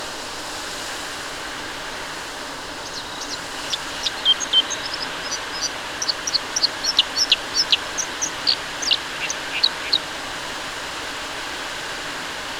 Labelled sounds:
White-throated Dipper (Cinclus cinclus)
- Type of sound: song
- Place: Gavarnie, Hautes-Pyrénées, Languedoc-Roussillon Midi-Pyrénées, France
- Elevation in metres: 1500
- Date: 2016-06-06 21:30
- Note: Recorded with Tascam DR05 and amplified parabole Wildtronics, mono model - Normalized with Audacity - Habitat : torrent in moiuntains. An adult near the the torrent (we heard the sound of this stream). During a training in ornithology in Pyrenean mountains. Just one call